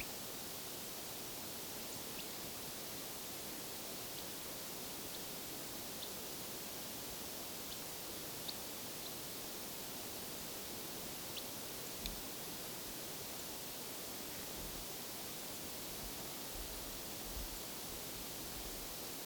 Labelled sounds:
American Grey Flycatcher (Empidonax wrightii)
- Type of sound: call